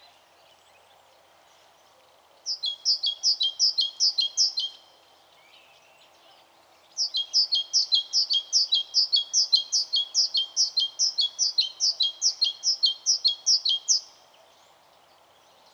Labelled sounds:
Great Tit (Parus major)
- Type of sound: song